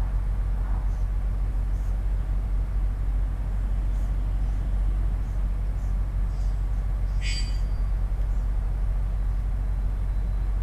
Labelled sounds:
Three-wattled Bellbird (Procnias tricarunculatus)
- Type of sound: song